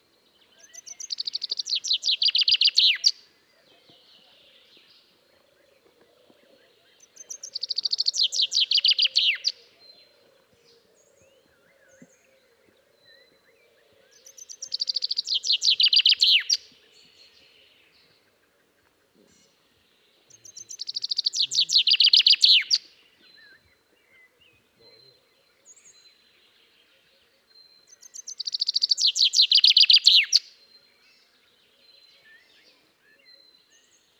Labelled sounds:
Common Chaffinch (Fringilla coelebs)
- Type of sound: song